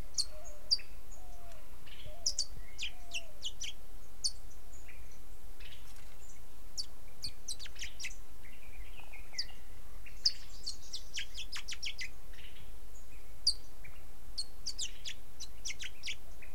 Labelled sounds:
California Towhee (Melozone crissalis)
- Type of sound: song